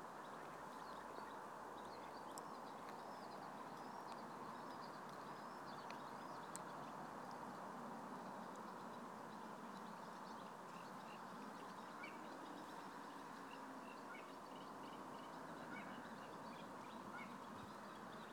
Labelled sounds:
Little Crake (Zapornia parva)
- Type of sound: song